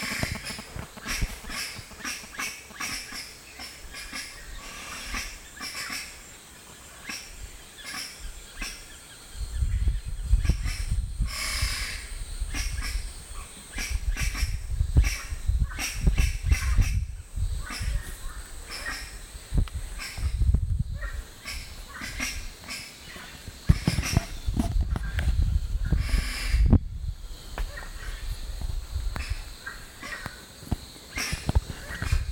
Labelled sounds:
Crested Guineafowl (Guttera pucherani)
- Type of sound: call
- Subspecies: verreauxi
- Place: Semuliki Forest NP, Uganda
- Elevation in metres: 700
- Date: 2023-07-07 15:00